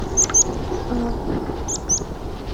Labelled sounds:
Meadow Pipit (Anthus pratensis)
- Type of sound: flight call
- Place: Marsillargues, Hérault, Occitanie, France
- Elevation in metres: 0
- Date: 2021-01-23 10:30